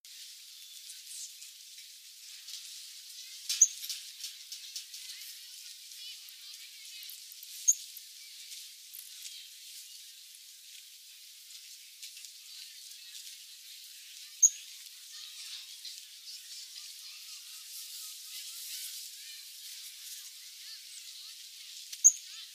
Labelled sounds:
Cordilleran Flycatcher (Empidonax occidentalis)
- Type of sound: call
- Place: Trail Ridge Road, Larimer Co., Colorado, United States
- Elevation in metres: 3700
- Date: 2015-07-10 13:00